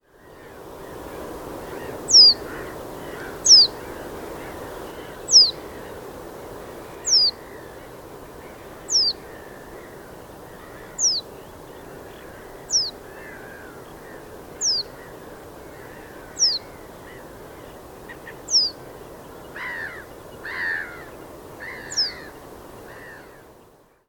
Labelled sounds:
Common Reed Bunting (Emberiza schoeniclus)
- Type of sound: call
- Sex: female
- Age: adult
- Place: Uppsala, Uppsala, Uppsala län, Sweden
- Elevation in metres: 0
- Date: 2022-04-10 07:00
- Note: Calling from top of reeds. Telinga mono parabolic + LS-P2